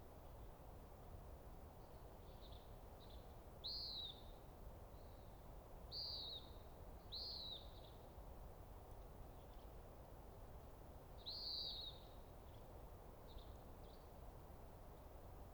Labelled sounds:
Western Wood Pewee (Contopus sordidulus)
- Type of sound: call